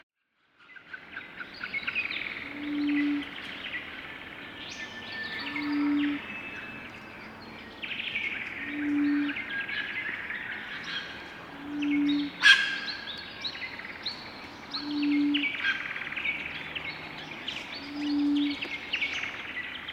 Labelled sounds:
Common Bronzewing (Phaps chalcoptera)
- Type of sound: call
- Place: Cornishtown, Victoria, Australia
- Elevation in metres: 220
- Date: 2013-10-20 07:30